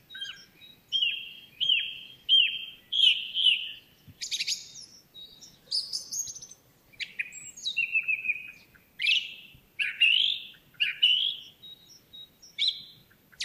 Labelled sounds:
Song Thrush (Turdus philomelos)
- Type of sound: song